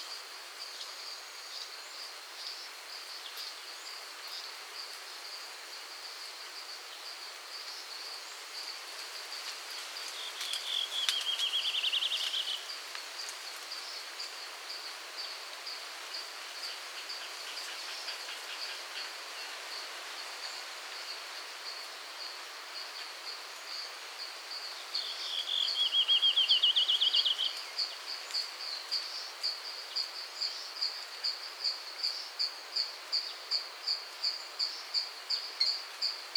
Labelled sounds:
Stripe-throated Jery (Neomixis striatigula)
- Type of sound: song